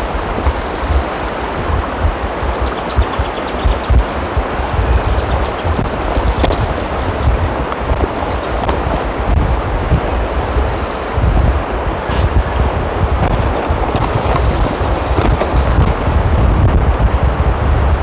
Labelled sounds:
Yellow-rumped Antwren (Euchrepomis sharpei)
- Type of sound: Song